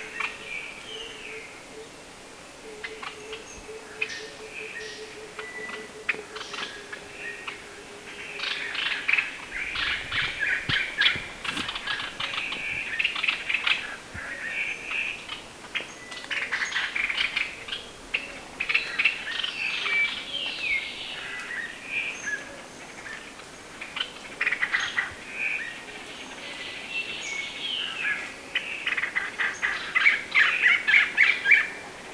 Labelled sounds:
Placid Greenbul (Phyllastrephus placidus)